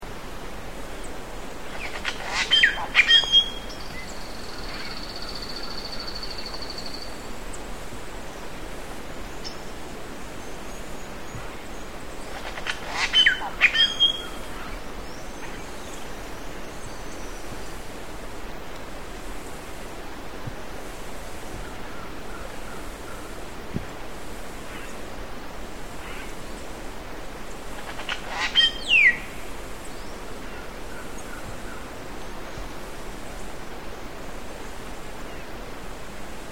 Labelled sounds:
Southern Mountain Cacique (Cacicus chrysonotus)
- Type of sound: Song
- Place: Río Milluni low camp, near Titi Amaya; Inquisivi, La Paz, Bolivia
- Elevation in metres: 3100
- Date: 1993-11-21 5:50